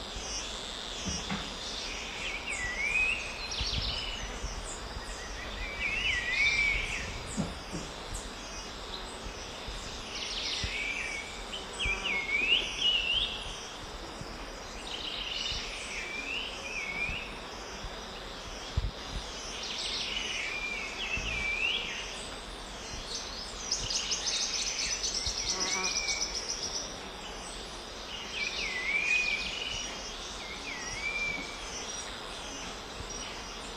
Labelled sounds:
Rufous-browed Peppershrike (Cyclarhis gujanensis)
- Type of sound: call